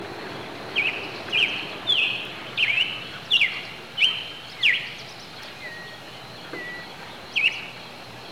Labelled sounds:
Black-headed Grosbeak (Pheucticus melanocephalus)
- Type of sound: song
- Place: Cola de Caballo area, Nuevo Leon, Mexico
- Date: 2000-05-29 06:00
- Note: ID certainty 80%. (Archiv. tape 101 side A track 1 seq. A)